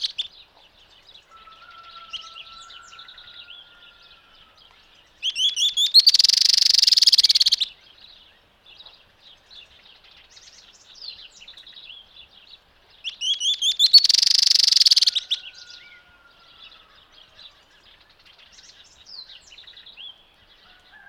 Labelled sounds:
Dark-bellied Cinclodes (Cinclodes patagonicus)
- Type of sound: song